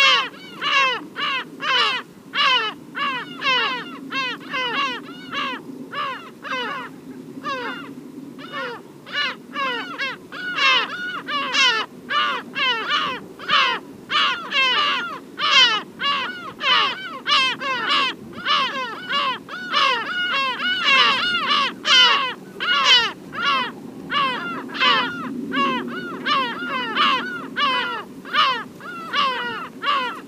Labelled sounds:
Caspian Gull (Larus cachinnans)
- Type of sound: alarm call